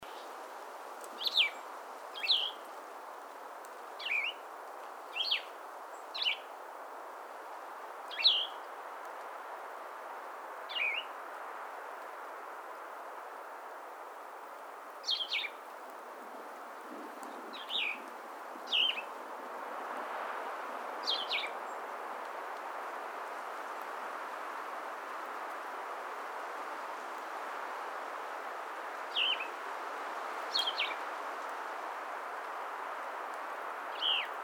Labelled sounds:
Plumbeous Vireo (Vireo plumbeus)
- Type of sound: song
- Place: N side Mt Livermore, Davis Mts, TX, United States
- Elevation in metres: 1900
- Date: 2008-04-30 11:55
- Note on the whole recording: Natural song from madrone about 1-3m up in Ponderosa Pine parkland